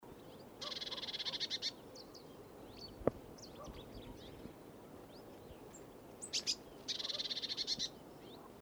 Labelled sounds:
Eurasian Blue Tit (Cyanistes caeruleus)
- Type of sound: call
- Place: Mas Blanc, Spain
- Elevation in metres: 250
- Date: 2008-10-05 09:30